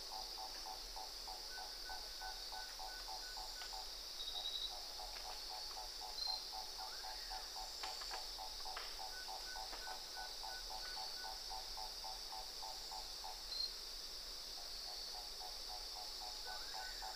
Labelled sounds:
Pauraque (Nyctidromus albicollis)